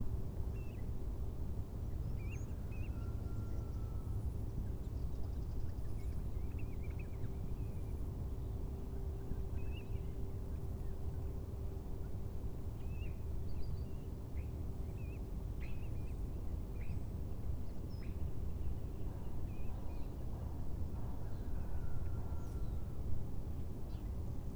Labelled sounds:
Common Ringed Plover (Charadrius hiaticula)
- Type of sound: call
- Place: Quinta do Palácio do Infante, Portugal
- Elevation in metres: 40
- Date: 2022-10-04 11:33